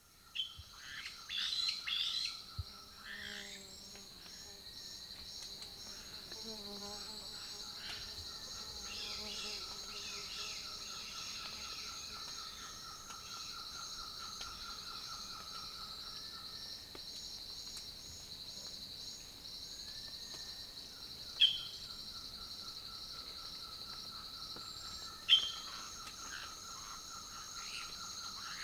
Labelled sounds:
Black-headed Parrot (Pionites melanocephalus)
- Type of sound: song
- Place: PNN Chiribiquete, Solano, Caquetá, Colombia
- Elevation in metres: 350
- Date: 2000-01-01